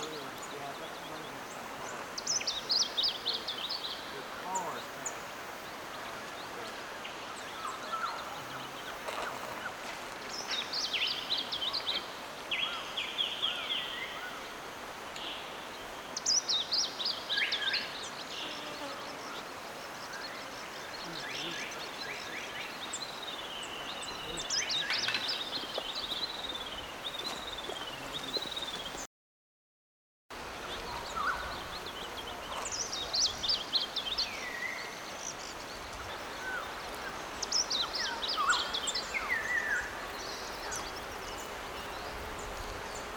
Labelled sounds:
Black Berrypecker (Melanocharis nigra)
- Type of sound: song